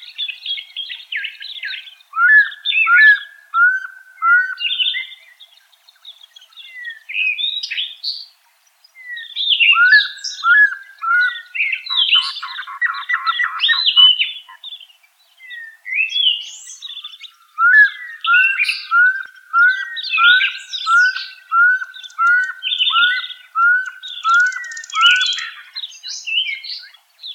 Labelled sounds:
Common Scimitarbill (Rhinopomastus cyanomelas)